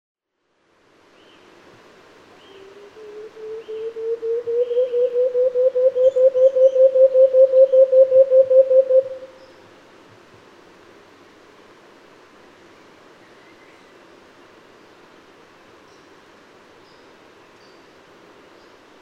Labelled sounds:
Chestnut-throated Huet-huet (Pteroptochos castaneus)
- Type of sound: song
- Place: Reserva Nacional Altos de Lircay, VII Región, Chile
- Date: 2018-11-30 19:30